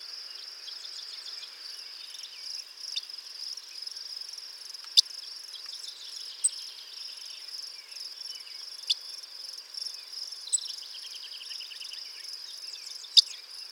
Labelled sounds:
Dickcissel (Spiza americana)